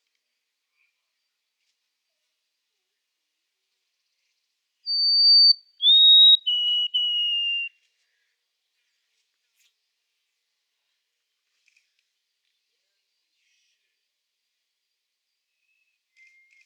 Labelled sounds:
White-throated Sparrow (Zonotrichia albicollis)
- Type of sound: song